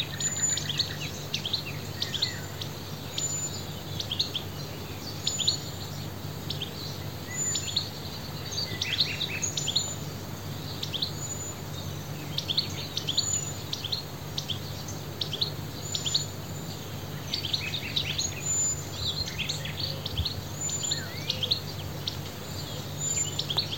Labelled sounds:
European Goldfinch (Carduelis carduelis)
- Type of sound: call